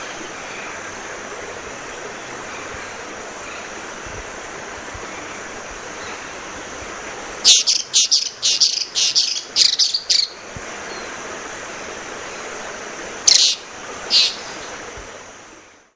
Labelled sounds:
Sulphury Flycatcher (Tyrannopsis sulphurea)
- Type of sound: song